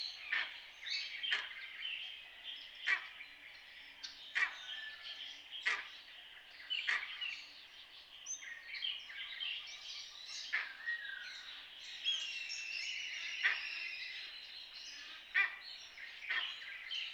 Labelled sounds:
Steppe Eagle (Aquila nipalensis)
- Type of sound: call
- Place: Shanghai Zoo, Shanghai Shi, China
- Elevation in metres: 10
- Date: 2023-12-02 06:35
- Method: in net